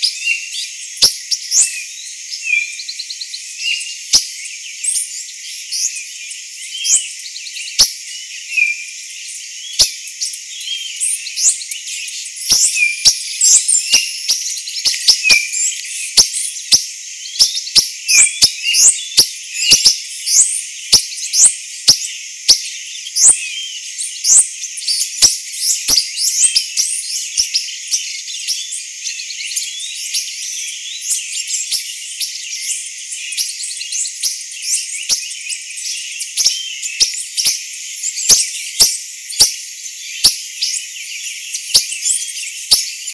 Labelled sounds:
Silver-beaked Tanager (Ramphocelus carbo)
- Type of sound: call